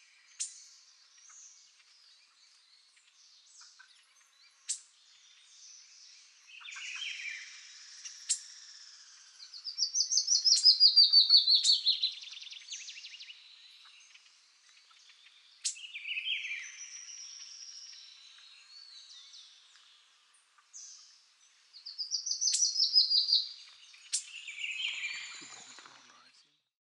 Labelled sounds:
Pale-legged Warbler (Myiothlypis signata)
- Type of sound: song